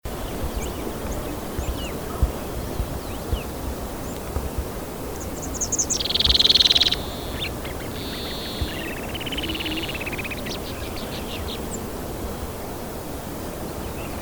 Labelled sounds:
Greenish Yellow Finch (Sicalis olivascens)
- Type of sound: call, imitation, song
- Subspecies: olivascens
- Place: Salta: 1 km S Incahuasi, RN 51, Argentina
- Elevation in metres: 2240
- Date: 2022-12-23 07:15